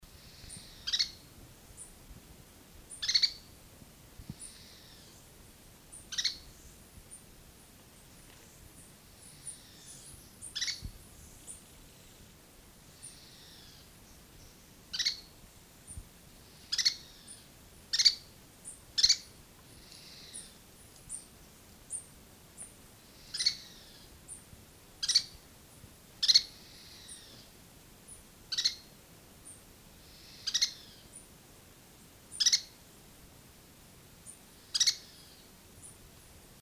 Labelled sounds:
Striped Treehunter (Thripadectes holostictus)
- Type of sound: call
- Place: 9km ENE Mindo, Pichincha, Ecuador
- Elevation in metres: 2200
- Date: 1997-07-19 18:00
- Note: Natural calls from an unseen bird 1-2m up in understory